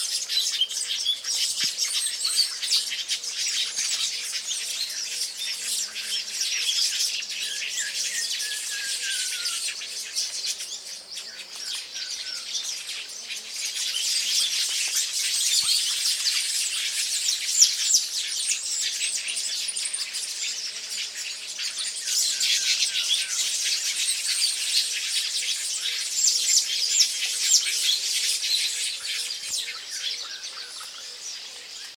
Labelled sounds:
Maxwell's Black Weaver (Ploceus albinucha)
- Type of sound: call